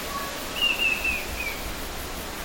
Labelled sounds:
Little Bronze Cuckoo (Chrysococcyx minutillus)
- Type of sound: song
- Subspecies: peninsularis
- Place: Kuala Selangor, Selangor, Malaysia
- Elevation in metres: 20
- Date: 2014-06-27 09:30